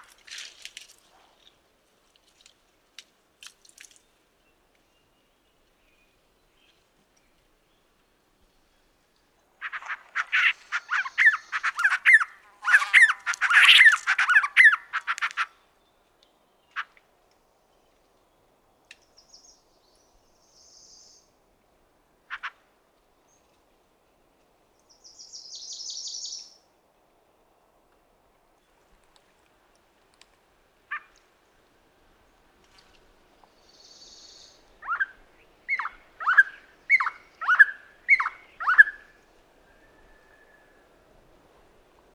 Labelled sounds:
Spotted Wren (Campylorhynchus gularis)